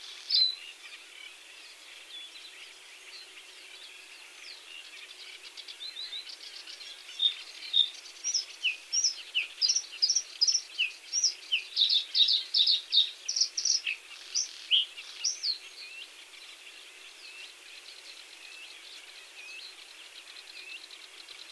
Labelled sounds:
Bluethroat (Luscinia svecica)
- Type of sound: song